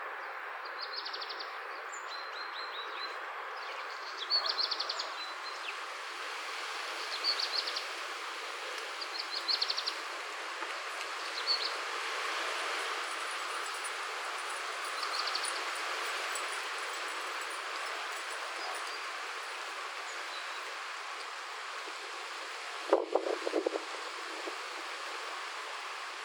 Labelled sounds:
Black Redstart (Phoenicurus ochruros)